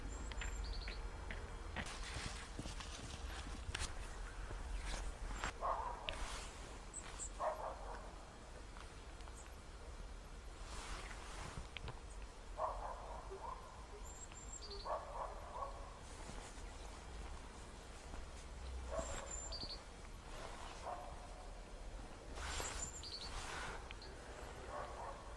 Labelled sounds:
Eurasian Blue Tit (Cyanistes caeruleus)
- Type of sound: call
- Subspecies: caeruleus
- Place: Gmina Kęty (near Kęty), Powiat oświęcimski, Małopolskie, Poland
- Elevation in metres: 280
- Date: 2022-01-09 13:50